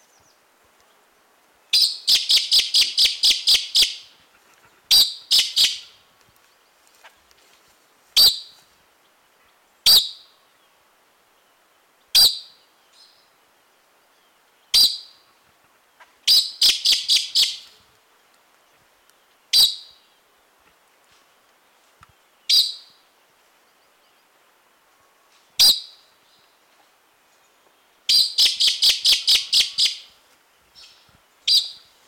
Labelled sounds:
Yellow-billed Blue Magpie (Urocissa flavirostris)
- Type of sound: call